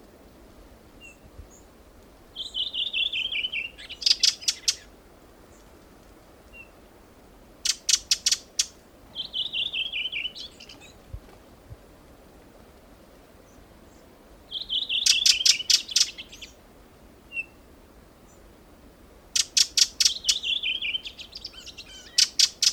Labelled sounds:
Redwing (Turdus iliacus)